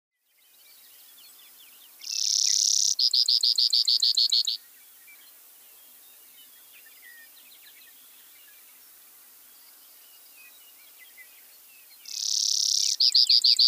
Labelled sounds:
Brewer's Sparrow (Spizella breweri)
- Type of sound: song
- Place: Marble Hot Springs Road, Loyalton (in Sierra Valley), California, United States
- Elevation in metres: 1500
- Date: 2022-05-26 05:39